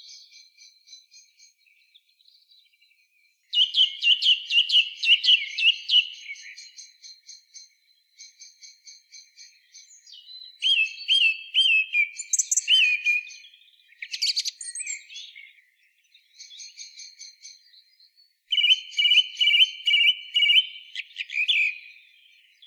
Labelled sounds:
Song Thrush (Turdus philomelos)
- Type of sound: song